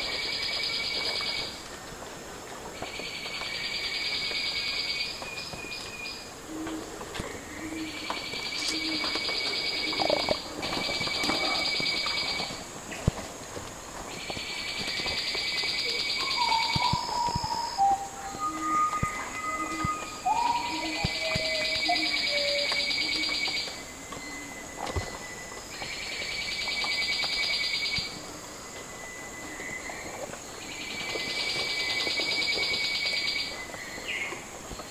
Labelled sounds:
Ochre-collared Monarch (Arses insularis)
- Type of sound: song